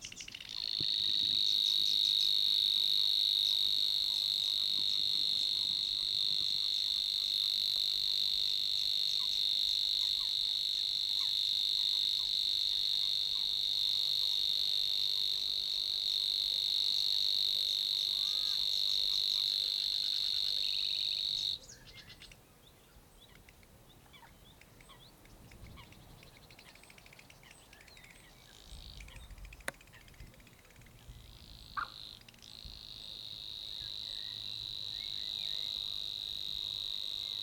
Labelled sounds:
Savi's Warbler (Locustella luscinioides)
- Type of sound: song